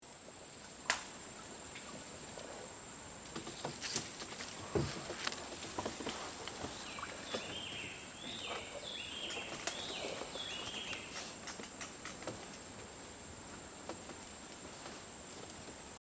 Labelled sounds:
Spot-breasted Wren (Pheugopedius maculipectus)
- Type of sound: song
- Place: Laguna de Cacao, Jutiapa, Atlantida, Honduras
- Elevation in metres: 10
- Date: 2014-03-09 04:00
- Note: Mangrove swamp